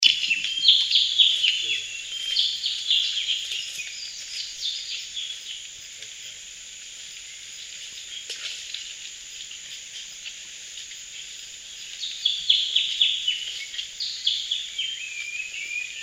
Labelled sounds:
Obscure Honeyeater (Caligavis obscura)
- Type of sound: call
- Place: Km14 Boystown Road, Kiunga, Western Province, Papua New Guinea
- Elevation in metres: 30
- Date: 2007-06-29 09:18
- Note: Same individual as XC408782